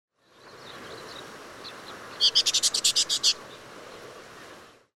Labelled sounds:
Marico Flycatcher (Melaenornis mariquensis)
- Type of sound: call
- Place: Etosha National Park, Namibia
- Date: 2016-11-15 7:30